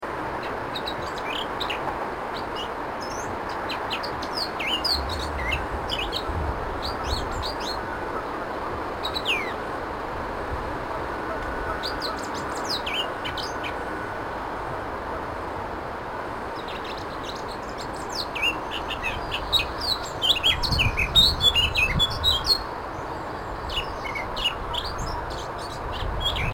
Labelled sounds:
Eurasian Blackcap (Sylvia atricapilla)
- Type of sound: song
- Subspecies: atricapilla
- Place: Walthamstow Reservoirs, London, United Kingdom
- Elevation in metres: 10
- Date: 2018-04-29 14:00